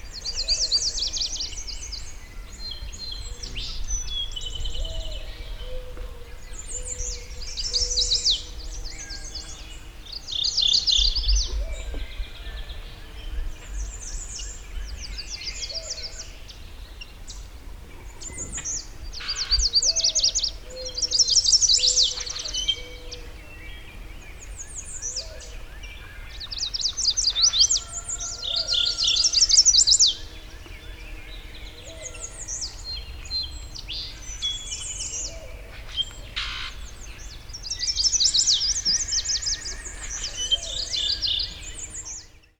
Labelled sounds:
Mourning Warbler (Geothlypis philadelphia)
- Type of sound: song